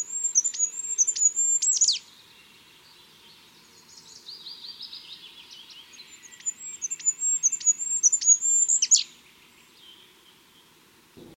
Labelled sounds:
Goldcrest (Regulus regulus)
- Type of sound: song